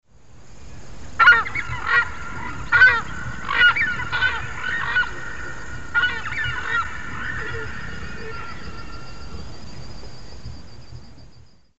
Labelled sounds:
Southern Screamer (Chauna torquata)
- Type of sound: song
- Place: PN Chaco, Laguna Carpincho, Chaco, Argentina
- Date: 1996-08-08